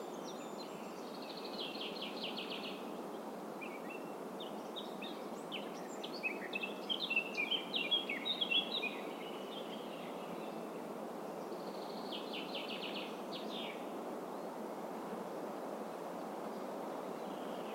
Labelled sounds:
Eurasian Blackcap (Sylvia atricapilla)
- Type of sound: song